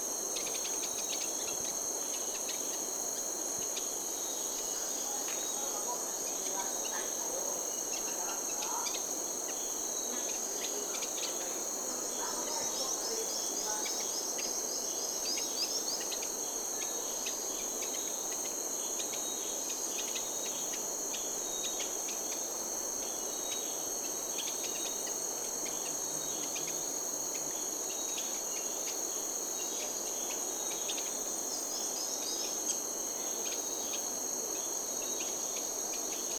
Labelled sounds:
Chestnut-crested Yuhina (Staphida everetti)
- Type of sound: call